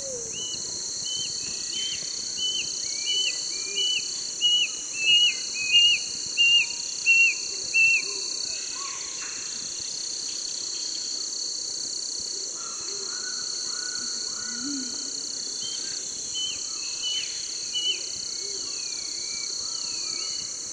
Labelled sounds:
Brush Cuckoo (Cacomantis variolosus)
- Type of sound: song